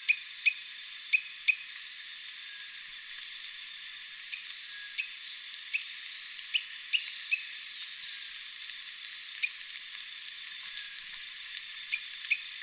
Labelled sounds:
Eared Pygmy Tyrant (Myiornis auricularis)
- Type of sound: song